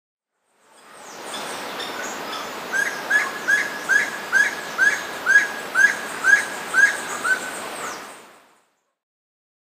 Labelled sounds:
Slaty-breasted Wood Rail (Aramides saracura)
- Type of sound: call
- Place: Guarau, Peruibe, Sao Paulo, Brazil
- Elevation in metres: 120
- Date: 2021-09-13 06:58